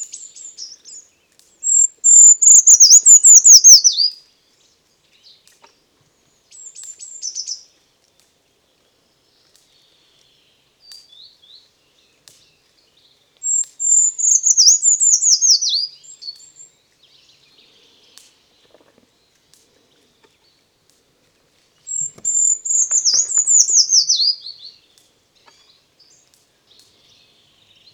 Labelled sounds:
Eurasian Treecreeper (Certhia familiaris)
- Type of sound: song